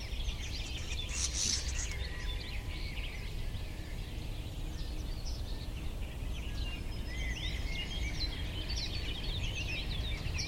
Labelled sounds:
Red-backed Shrike (Lanius collurio)